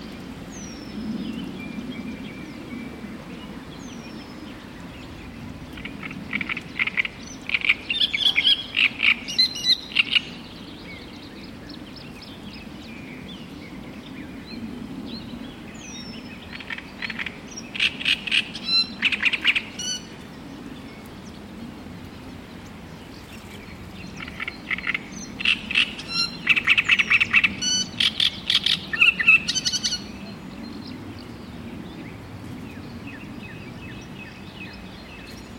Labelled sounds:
Great Reed Warbler (Acrocephalus arundinaceus)
- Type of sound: song